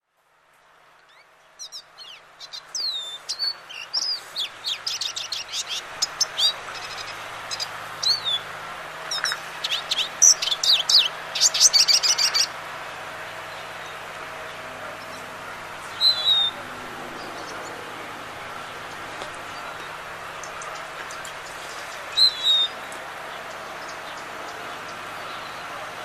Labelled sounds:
Lesser Goldfinch (Spinus psaltria)
- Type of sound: call, song
- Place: Patagonia, Santa Cruz County, Arizona, United States
- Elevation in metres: 1300
- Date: 2008-08-21 12:00